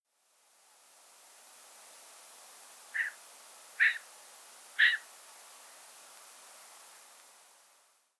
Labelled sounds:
Common Snipe (Gallinago gallinago)
- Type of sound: flight call, nocturnal flight call
- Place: Ida Gerhard, Netherlands
- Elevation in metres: 10
- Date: 2022-04-11 01:34